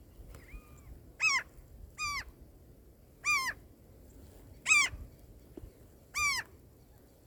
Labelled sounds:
Large-billed Tern (Phaetusa simplex)
- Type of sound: flight call
- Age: adult
- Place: Ilha da Torotama, Rio Grande, Rio Grande do Sul, Brazil
- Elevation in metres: 0
- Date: 2021-09-04 15:15